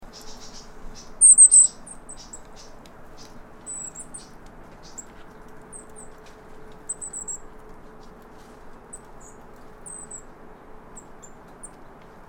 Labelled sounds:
Golden-crowned Kinglet (Regulus satrapa)
- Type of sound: call
- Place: Swan Lake, Victoria, Vancouver Island, BC, Canada
- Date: 2012-11-11 08:41